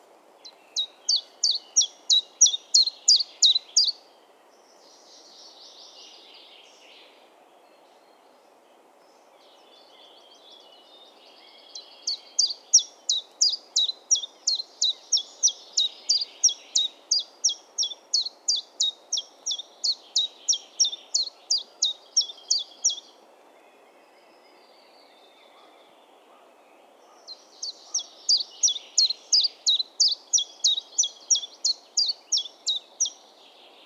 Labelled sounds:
Common Chiffchaff (Phylloscopus collybita)
- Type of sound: song
- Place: Holmögadd, Västerbottens län, Sweden
- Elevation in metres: 0
- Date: 2018-05-19 05:00